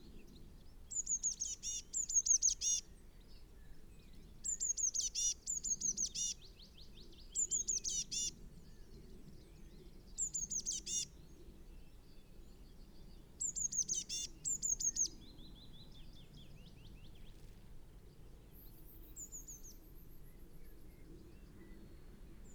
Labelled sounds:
Eurasian Blue Tit (Cyanistes caeruleus)
- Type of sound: call